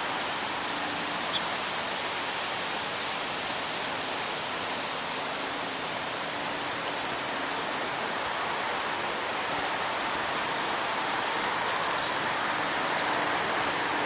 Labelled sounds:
Song Sparrow (Melospiza melodia)